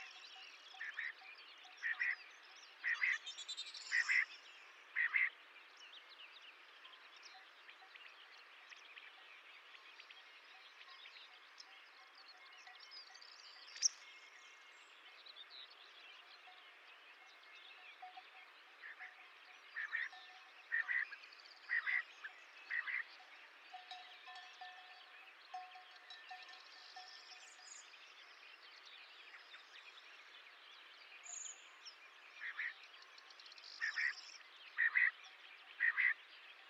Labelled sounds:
Common Quail (Coturnix coturnix)
- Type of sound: song